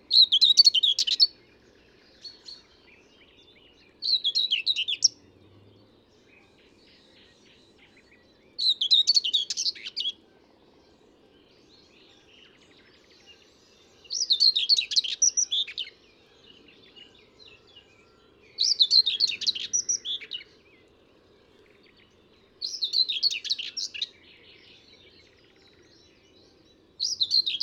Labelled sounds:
Common Whitethroat (Curruca communis)
- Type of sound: song